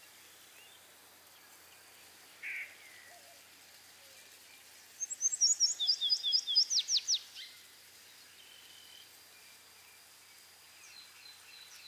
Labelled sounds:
Morelet's Seedeater (Sporophila morelleti)
- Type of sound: song